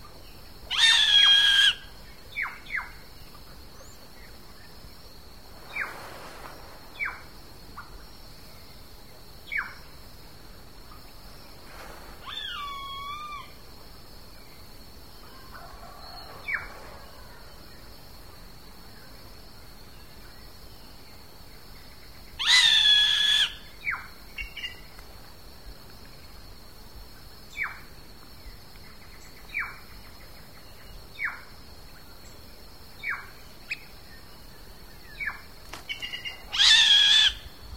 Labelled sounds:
Roadside Hawk (Rupornis magnirostris)
- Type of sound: call